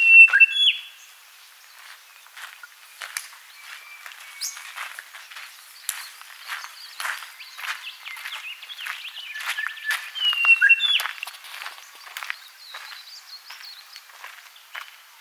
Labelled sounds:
Grey Shrikethrush (Colluricincla harmonica)
- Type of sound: song